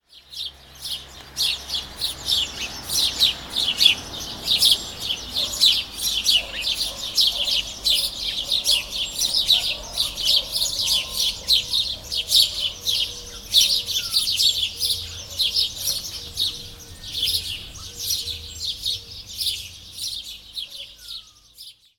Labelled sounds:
House Sparrow (Passer domesticus)
- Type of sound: call
- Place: Alcalá de los Gazules, Cádiz, Andalucía, Spain
- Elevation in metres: 180
- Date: 2019-04-21 07:30